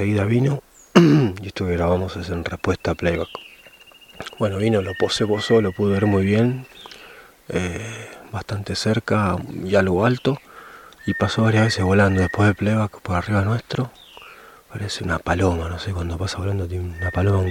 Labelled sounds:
Pheasant Cuckoo (Dromococcyx phasianellus)
- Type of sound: song